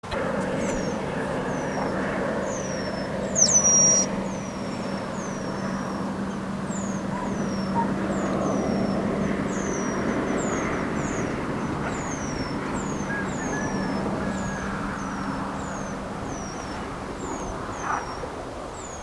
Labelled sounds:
Eurasian Penduline Tit (Remiz pendulinus)
- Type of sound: call
- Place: Kozlovskiy rayon, Chuvashia, Russian Federation
- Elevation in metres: 50
- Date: 2015-07-18 10:00